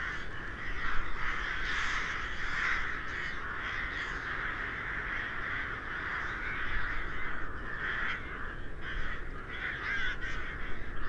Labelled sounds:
Rook (Corvus frugilegus)
- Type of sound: call, flight call
- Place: Ryedale District (near Helperthorpe), North Yorkshire, England, United Kingdom
- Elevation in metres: 100
- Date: 2016-01-06 08:50
- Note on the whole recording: Rook flock calls ... not filtered ... parabolic